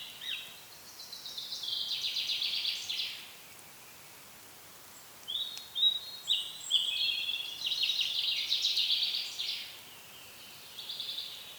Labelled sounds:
Song Thrush (Turdus philomelos)
- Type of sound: song